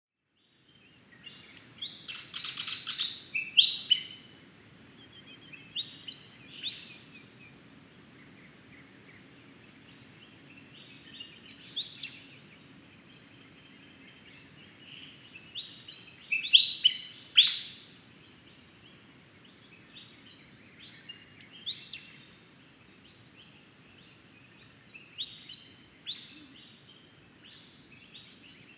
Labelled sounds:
Willie Wagtail (Rhipidura leucophrys)
- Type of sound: call, song
- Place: Duck Creek, Bogan Shire Council, New South Wales, Australia
- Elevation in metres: 160
- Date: 2020-08-31 04:30